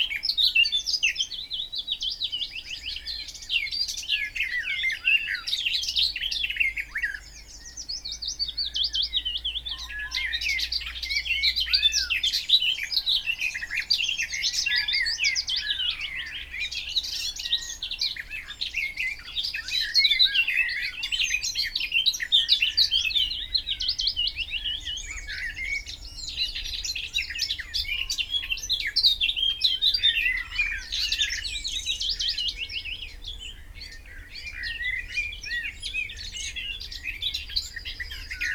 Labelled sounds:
Garden Warbler (Sylvia borin)
- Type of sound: song